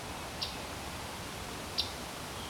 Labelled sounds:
Scarlet Tanager (Piranga olivacea)
- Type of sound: call, chip only
- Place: Stoner Woods along Red River, Caddo Parish, Louisiana, United States
- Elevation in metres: 50
- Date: 2013-05-05 10:00